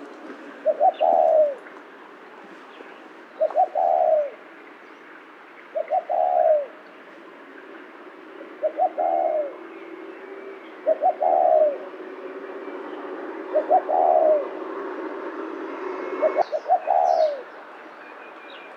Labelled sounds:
Spotted Dove (Spilopelia chinensis)
- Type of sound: song